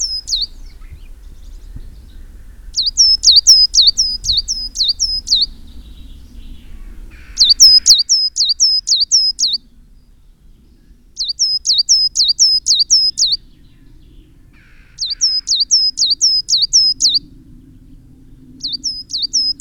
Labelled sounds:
Coal Tit (Periparus ater)
- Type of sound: song
- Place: Ryedale District (near West Lutton), North Yorkshire, England, United Kingdom
- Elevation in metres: 90
- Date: 2011-03-06 08:12
- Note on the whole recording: Coal tit song ... not filtered ... parabolic ... background noise